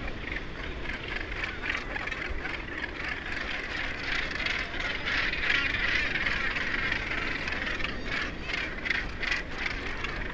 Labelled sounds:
Northern Gannet (Morus bassanus)